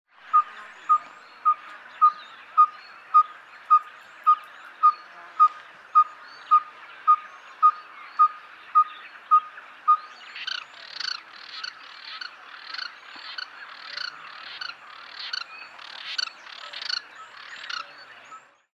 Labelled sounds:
Red-fronted Tinkerbird (Pogoniulus pusillus)
- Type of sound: call, song
- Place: Bishangari area, Lake Langano, Ethiopia
- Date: 2015-12-08 10:30